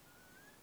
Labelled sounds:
Eurasian Curlew (Numenius arquata)
- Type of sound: nocturnal flight call
- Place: Sibiril, Finistère, Bretagne, France
- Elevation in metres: 20
- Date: 2020-05-03 23:08